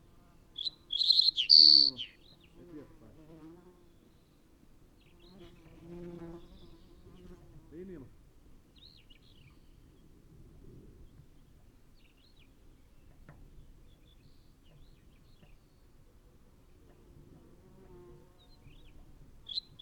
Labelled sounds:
Cinereous Bunting (Emberiza cineracea)
- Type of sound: song